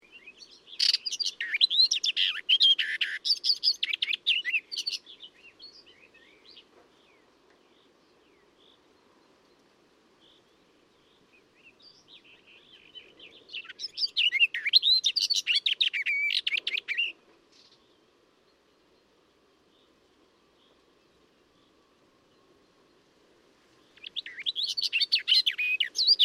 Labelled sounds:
Barred Warbler (Curruca nisoria)
- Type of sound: song
- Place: Bialowieza, Poland
- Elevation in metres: 170
- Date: 2012-05-22 00:00